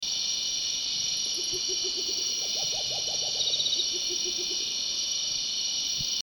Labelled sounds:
Band-bellied Owl (Pulsatrix melanota)
- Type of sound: duet, song
- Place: Within hour walk, down Plataforma, San Martin, Peru
- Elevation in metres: 1500
- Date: 2013-09-20 18:27